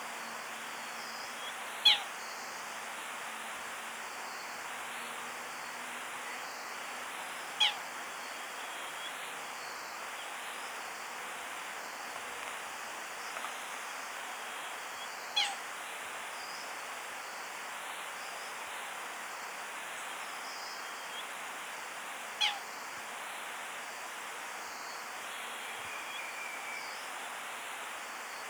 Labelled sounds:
Kinglet Manakin (Machaeropterus regulus)
- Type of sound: song